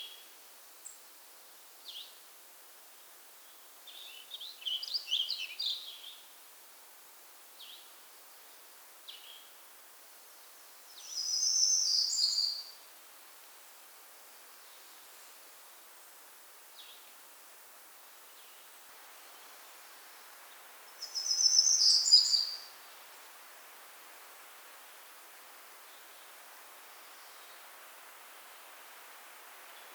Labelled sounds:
Hermit Warbler (Setophaga occidentalis)
- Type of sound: song